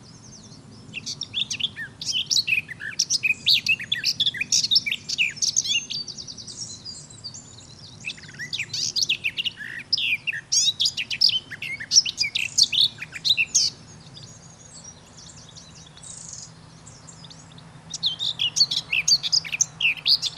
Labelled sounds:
Garden Warbler (Sylvia borin)
- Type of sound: song